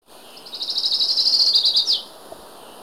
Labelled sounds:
Colima Warbler (Leiothlypis crissalis)
- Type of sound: song
- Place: Boot Springs Trail, Big Bend National Park, Brewster Co., Texas, United States
- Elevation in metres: 2200
- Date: 2002-07-05 09:30